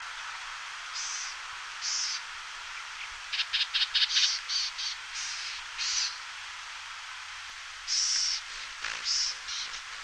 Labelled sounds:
Black-tailed Gnatcatcher (Polioptila melanura)
- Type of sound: call
- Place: Anza-Borrego desert, CA, United States
- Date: 2007-02-20 07:50
- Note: ID certainty 100%. (Archiv. tape 500 side A track 467 seq. A)